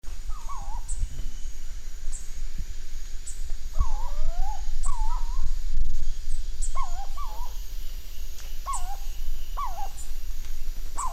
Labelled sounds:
Purple-throated Fruitcrow (Querula purpurata)
- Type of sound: song
- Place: Provincia de Napo, Ecuador
- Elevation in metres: 360
- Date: 2019-01-28 06:30